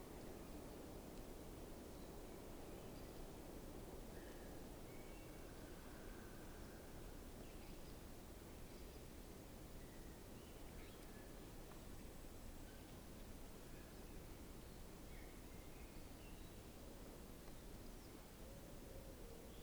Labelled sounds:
Black Woodpecker (Dryocopus martius)